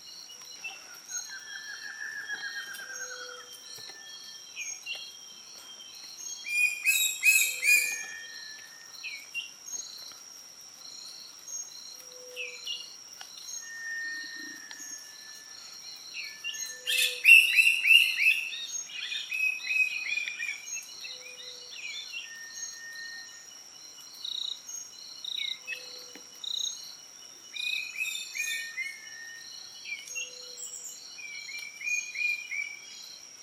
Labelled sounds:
Cream-colored Woodpecker (Celeus flavus)